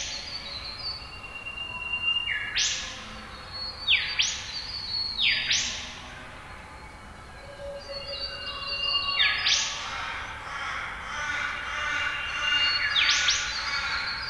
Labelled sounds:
Australian Golden Whistler (Pachycephala pectoralis)
- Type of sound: dawn song